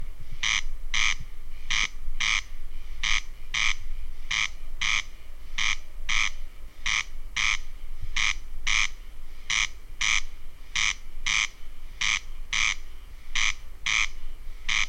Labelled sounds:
Corn Crake (Crex crex)
- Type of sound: song
- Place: Gmina Komańcza, krośnieński, Województwo podkarpackie, Poland
- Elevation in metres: 480
- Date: 2018-05-28 23:00